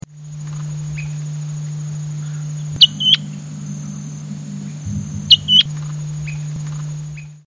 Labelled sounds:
Rusty-backed Antwren (Formicivora rufa)
- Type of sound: call
- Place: Miranda, Mato Grosso do Sul, Brazil
- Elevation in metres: 130
- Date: 2005-06-01 09:00